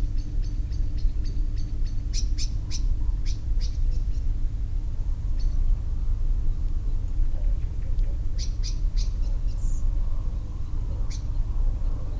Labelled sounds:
Common Blackbird (Turdus merula)